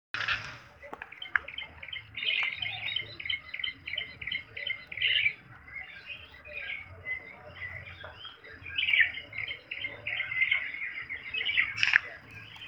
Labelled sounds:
Yellow-breasted Apalis (Apalis flavida)
- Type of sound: song
- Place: Njiro arusha, Tanzania
- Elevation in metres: 1300
- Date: 2018-06-23
- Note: a single bird calling in tangle bushes